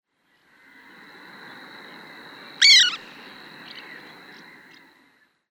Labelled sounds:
Black Tern (Chlidonias niger)
- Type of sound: flight call
- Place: Dojlidy Ponds, Białystok, Podlaskie Voivodeship, Poland
- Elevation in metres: 140
- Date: 2015-06-19 20:30
- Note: habitat: ponds in urban area behaviour: few birds flying over the pond